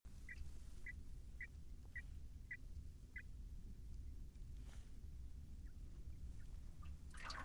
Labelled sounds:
Junin Grebe (Podiceps taczanowskii)
- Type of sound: call
- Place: Lago Chinchaycocha, dpto. Junin, Peru
- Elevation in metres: 4100
- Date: 2016-08-05 08:00
- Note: Two birds vocalising, one nearer, at start of recording, the other further away at the end; one probably one of the same birds as in XC350393